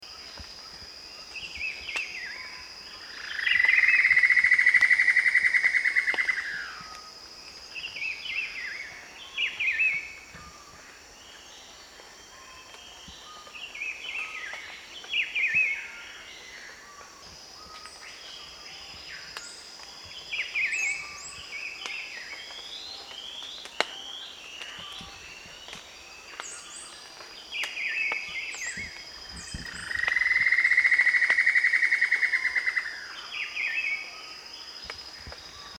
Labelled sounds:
Cinnamon-throated Woodcreeper (Dendrexetastes rufigula)
- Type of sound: song
- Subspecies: devillei
- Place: Rio Chandless - Parque Estadual Chandless, Manoel Urbano - Acre, Brazil
- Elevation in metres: 180
- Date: 2019-05-07 06:30